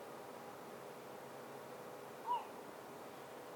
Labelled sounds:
Eurasian Bittern (Botaurus stellaris)
- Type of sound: nocturnal flight call
- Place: Malmö, Malmö Municipality, Skåne län, Sweden
- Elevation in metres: 0
- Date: 2022-10-30 23:30